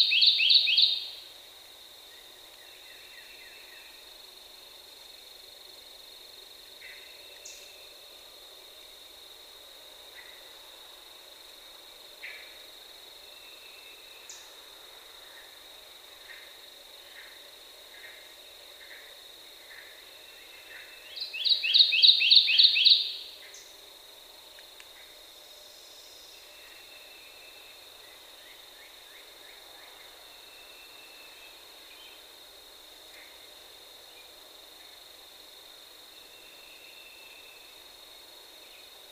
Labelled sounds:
Kentucky Warbler (Geothlypis formosa)
- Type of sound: song